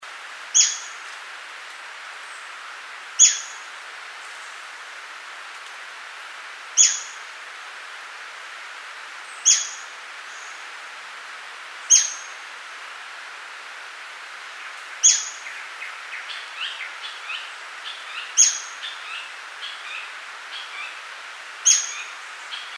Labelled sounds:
Russet-winged Spadebill (Platyrinchus leucoryphus)
- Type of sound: call
- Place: Ubatuba, SP. Corcovado., Brazil
- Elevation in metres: 50
- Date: 2005-05-17 16:00